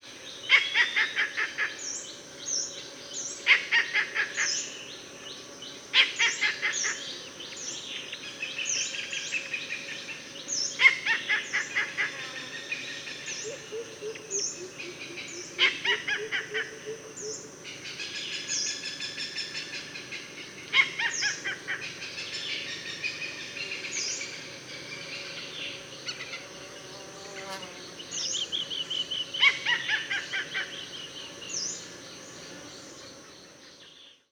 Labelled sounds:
Oriental Pied Hornbill (Anthracoceros albirostris)
- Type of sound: call
- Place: Cat Tien National Park, Cochinchina, Vietnam
- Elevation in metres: 70
- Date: 2013-01-01 08:19